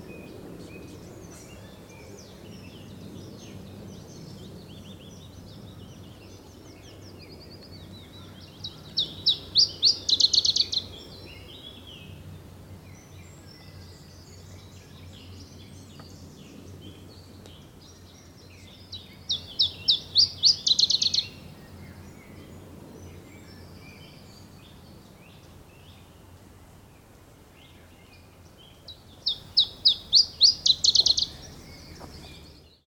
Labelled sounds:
Iberian Chiffchaff (Phylloscopus ibericus)
- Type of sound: song